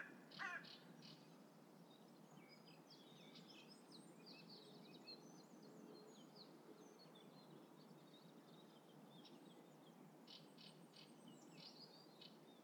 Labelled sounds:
Carrion Crow (Corvus corone)